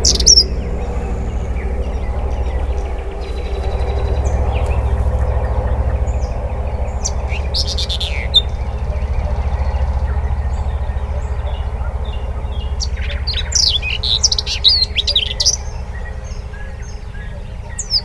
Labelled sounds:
Common Whitethroat (Curruca communis)
- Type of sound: song